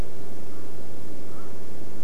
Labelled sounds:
Black-crowned Night Heron (Nycticorax nycticorax)
- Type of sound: nocturnal flight call
- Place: La Roche-sur-Yon, Vendée, Pays de la Loire, France
- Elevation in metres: 60
- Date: 2020-07-03 02:34
- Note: Perhaps a Black-crowned Night Heron Thoughts welcome High Pass Filter 220 Hz